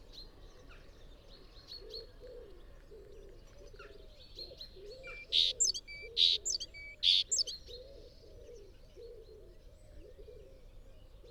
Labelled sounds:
Great Tit (Parus major)
- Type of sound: call